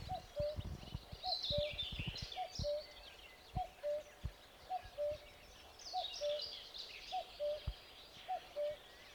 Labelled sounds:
Common Cuckoo (Cuculus canorus)
- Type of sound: song
- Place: Gedser, Kroghage, Denmark
- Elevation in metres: 2
- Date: 2010-06-06 05:25